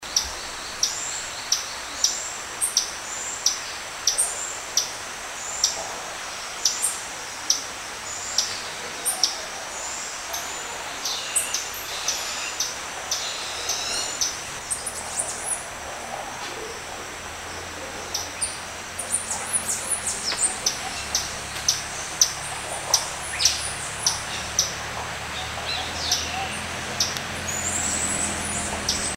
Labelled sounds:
Bananaquit (Coereba flaveola)
- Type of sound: call, song
- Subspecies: mexicana
- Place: Bosque del Rio Tigre Lodge, Osa Peninsula, Costa Rica
- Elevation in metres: 100
- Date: 2012-07-02